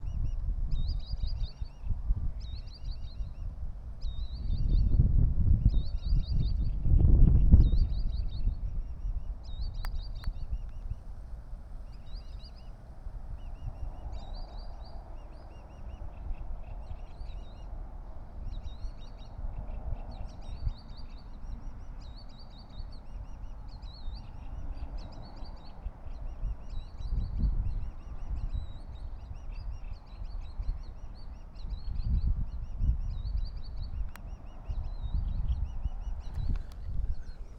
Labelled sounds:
Green Sandpiper (Tringa ochropus)
- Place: Gongliao District, New Taipei City, Taiwan
- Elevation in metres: 0
- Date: 2023-01-07 08:03